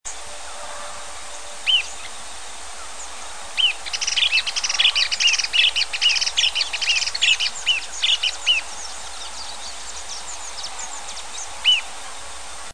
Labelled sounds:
Lesser Wagtail-Tyrant (Stigmatura napensis)
- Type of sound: call, song
- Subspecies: bahiae
- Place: Araripe National Forest, Crato, Ceará State, Brazil
- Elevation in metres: 790
- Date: 2006-08-16